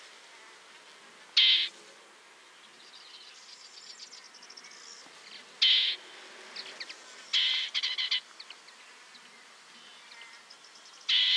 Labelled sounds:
Dartford Warbler (Curruca undata)
- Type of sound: alarm call, call
- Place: Opoul-Périllos, Pyrénées-Orientales, Languedoc-Roussillon, France
- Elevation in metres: 300
- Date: 2018-05-20 10:00